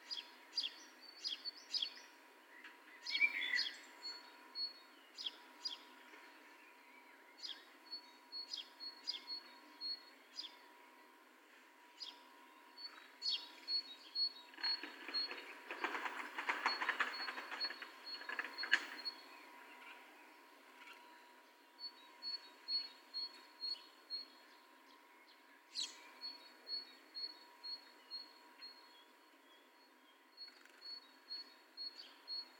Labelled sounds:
Common Blackbird (Turdus merula)
- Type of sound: song